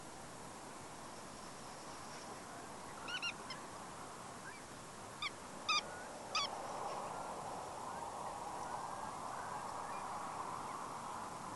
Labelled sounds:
Bar-tailed Godwit (Limosa lapponica)
- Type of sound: nocturnal flight call
- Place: Ballycotton, County Cork, Ireland
- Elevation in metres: 0
- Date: 2022-09-01 02:00